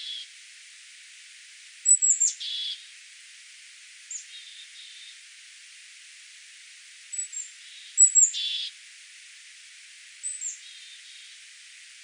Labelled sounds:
Willow Tit (Poecile montanus)
- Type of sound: call